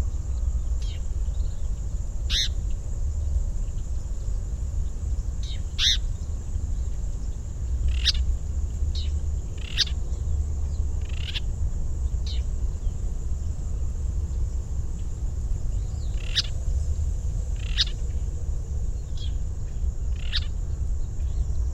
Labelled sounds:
White-throated Flycatcher (Empidonax albigularis)